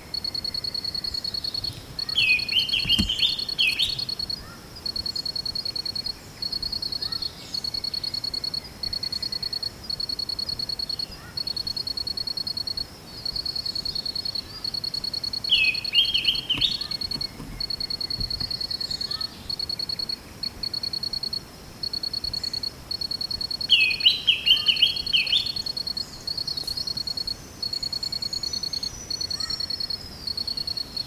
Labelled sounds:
Greenish Schiffornis (Schiffornis virescens)
- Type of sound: song